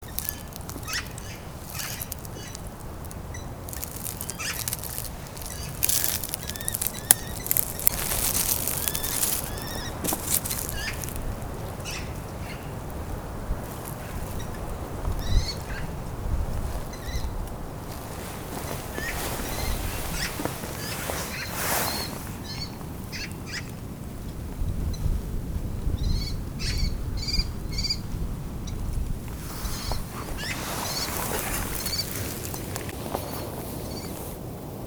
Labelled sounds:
Eurasian Magpie (Pica pica)
- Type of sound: call
- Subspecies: bactriana
- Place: Khromtau District, Aktobe, Kazakhstan
- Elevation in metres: 260
- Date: 2014-04-28 10:00